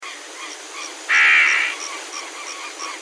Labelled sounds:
Rufous-winged Antshrike (Thamnophilus torquatus)
- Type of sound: call
- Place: Margens da TO-134, Darcinópolis, State of Tocantins, Brazil
- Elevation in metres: 340
- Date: 2009-05-13 16:00